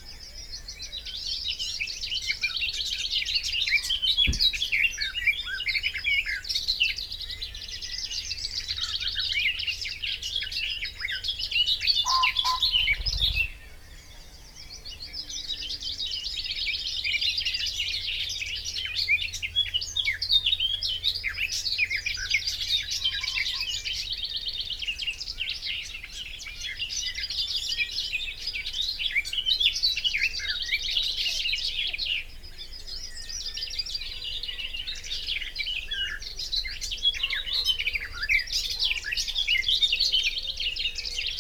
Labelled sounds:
Garden Warbler (Sylvia borin)
- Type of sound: song